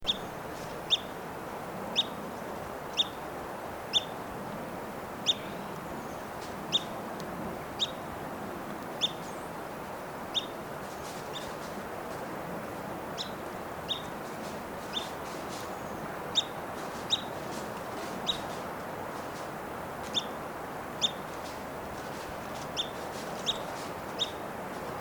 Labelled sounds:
Hammond's Flycatcher (Empidonax hammondii)
- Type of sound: call
- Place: Cornville, Yavapai, Arizona, United States
- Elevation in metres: 1100
- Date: 2014-01-08 09:00
- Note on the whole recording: Natural vocalization of a bird perched about 1 meter off the ground